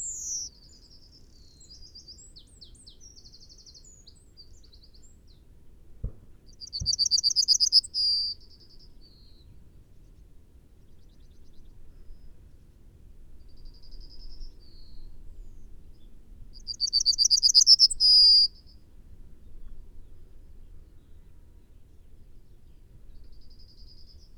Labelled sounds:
Yellowhammer (Emberiza citrinella)
- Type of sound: song